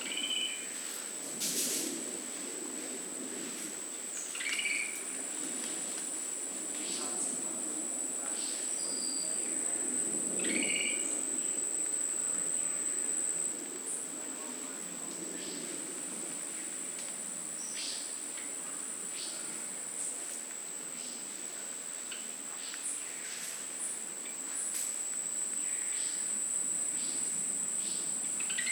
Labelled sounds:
Zimmer's Tody-Tyrant (Hemitriccus minimus)
- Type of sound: song